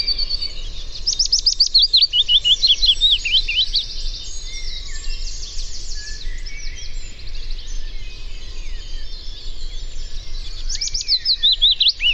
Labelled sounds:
Willow Warbler (Phylloscopus trochilus)
- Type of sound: song